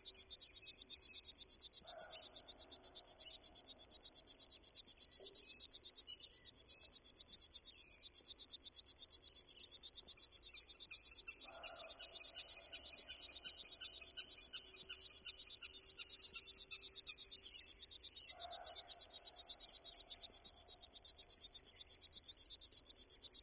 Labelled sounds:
River Warbler (Locustella fluviatilis)
- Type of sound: song